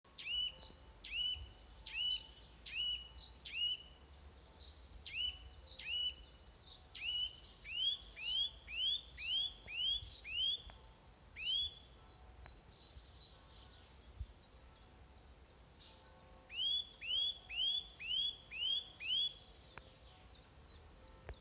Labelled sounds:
Eurasian Nuthatch (Sitta europaea)
- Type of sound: song
- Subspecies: europaea
- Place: Hellebæk, Helsingør Municipality, Capital Region of Denmark, Denmark
- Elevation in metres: 30
- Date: 2019-04-13 12:30